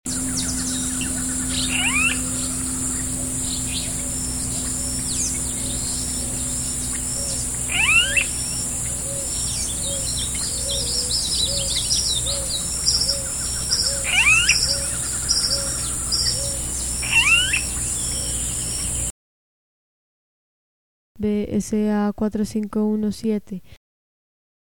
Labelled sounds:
Smooth-billed Ani (Crotophaga ani)